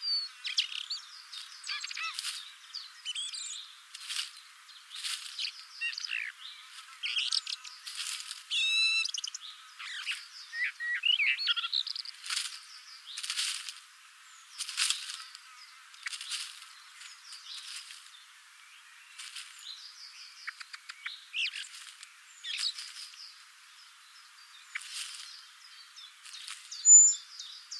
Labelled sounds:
Common Blackbird (Turdus merula)